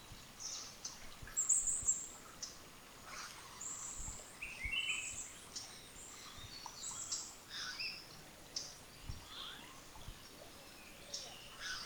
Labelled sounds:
Southern Hill Myna (Gracula indica)
- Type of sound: call